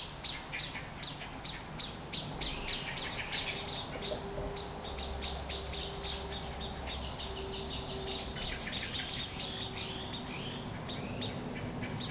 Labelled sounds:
Common Blackbird (Turdus merula)
- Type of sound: alarm call